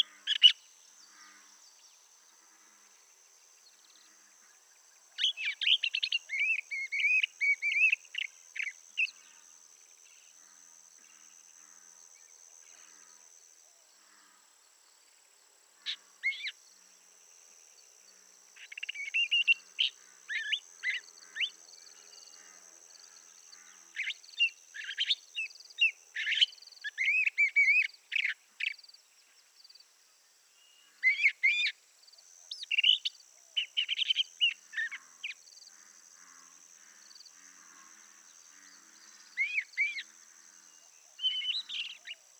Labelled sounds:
Crissal Thrasher (Toxostoma crissale)